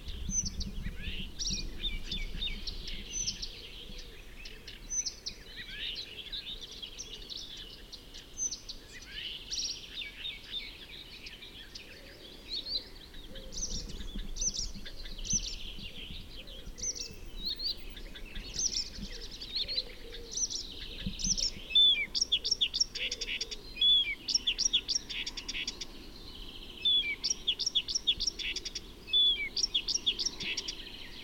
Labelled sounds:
Blyth's Reed Warbler (Acrocephalus dumetorum)
- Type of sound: song